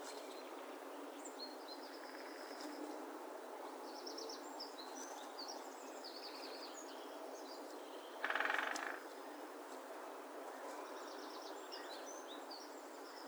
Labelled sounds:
Lesser Spotted Woodpecker (Dryobates minor)
- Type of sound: drumming